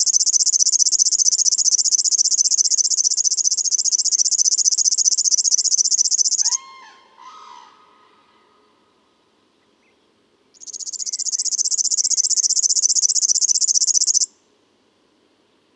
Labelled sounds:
River Warbler (Locustella fluviatilis)
- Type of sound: song